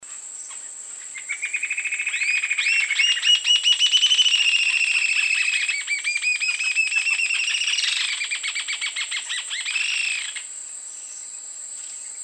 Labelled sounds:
Rufous-tailed Jacamar (Galbula ruficauda)
- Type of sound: song
- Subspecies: rufoviridis
- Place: Maraú, BA. Northern access road to town, Brazil
- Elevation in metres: 40
- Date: 2001-01-24 08:26